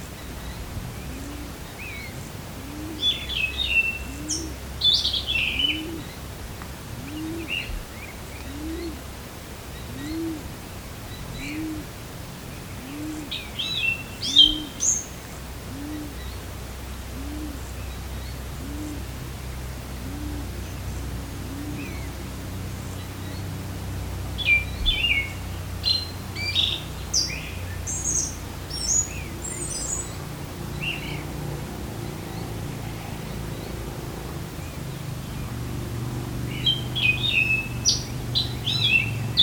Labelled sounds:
Andean Slaty Thrush (Turdus nigriceps)
- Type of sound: song